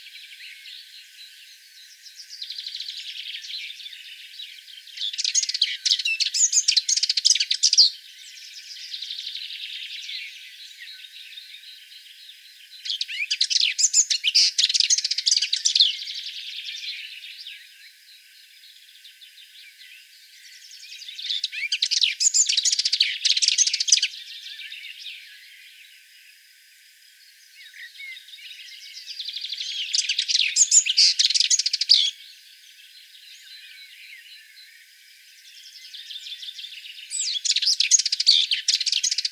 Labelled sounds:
Eastern Subalpine Warbler (Curruca cantillans)
- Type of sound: song